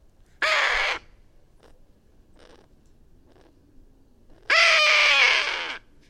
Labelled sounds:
Harris's Hawk (Parabuteo unicinctus)
- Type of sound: call
- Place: El Ocotal, Timilpan, Estado de México, Mexico
- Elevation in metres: 2800
- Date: 2017-06-22 21:00
- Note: wildtronics mono amplified DR05 Captive birds